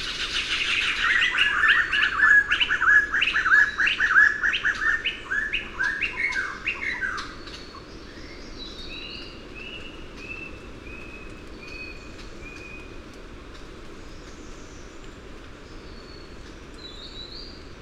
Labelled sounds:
Black-hooded Laughingthrush (Garrulax milleti)
- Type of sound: alarm call